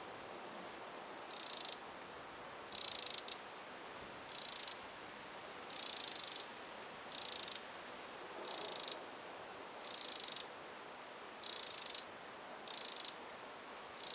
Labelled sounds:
Eurasian Wren (Troglodytes troglodytes)
- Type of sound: alarm call